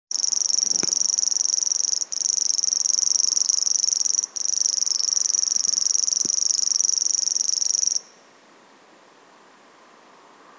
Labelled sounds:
Common Grasshopper Warbler (Locustella naevia)
- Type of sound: song
- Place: Drover Heide, Düren (near Vettweiß), Köln, Nordrhein-Westfalen, Germany
- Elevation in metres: 220
- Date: 2017-07-04 22:27